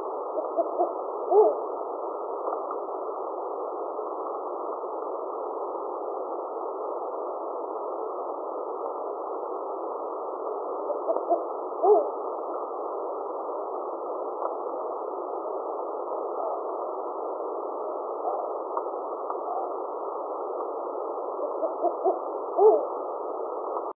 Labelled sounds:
Black-banded Owl (Strix huhula)
- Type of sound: song